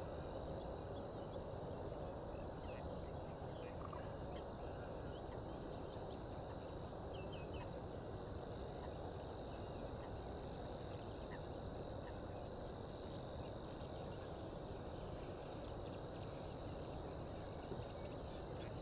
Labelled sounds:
Eurasian Bittern (Botaurus stellaris)
- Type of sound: song